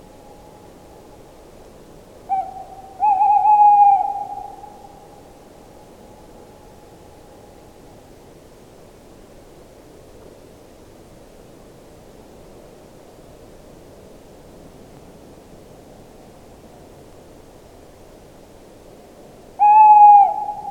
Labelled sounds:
Tawny Owl (Strix aluco)